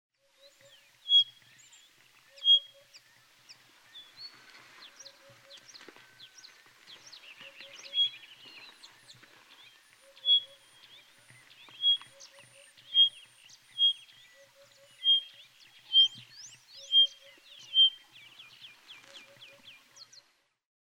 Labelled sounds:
Pririt Batis (Batis pririt)
- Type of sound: song
- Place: Namibgrens guest farm, Namibia
- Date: 2016-11-06 6:30